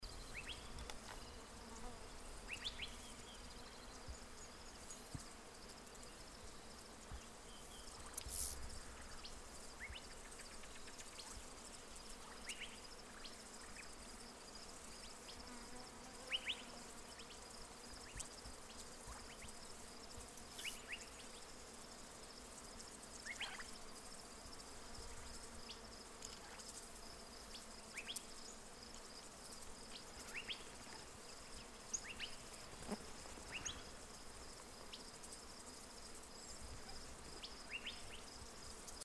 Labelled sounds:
Curve-billed Thrasher (Toxostoma curvirostre)
- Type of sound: call
- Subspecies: palmeri
- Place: Alamo Canyon, Organ Pipe Cactus N.M., Arizona, United States
- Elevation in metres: 700
- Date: 2012-08-20 08:31